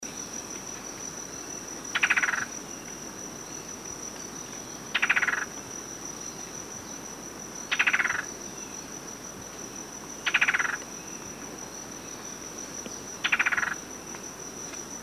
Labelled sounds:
Slaty Spinetail (Synallaxis brachyura)
- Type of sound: song
- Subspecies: chapmani
- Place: Pichincha: Río Guaycuyacu, Ecuador
- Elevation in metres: 550
- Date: 2004-07-01 06:25